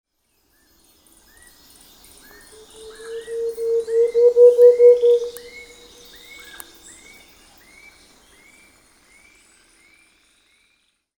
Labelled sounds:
Variegated Antpitta (Grallaria varia)
- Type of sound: canto
- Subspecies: imperator
- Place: Proximidades da Pousada Oikos, Brazil
- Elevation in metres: 1075
- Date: 2019-11-07 17:55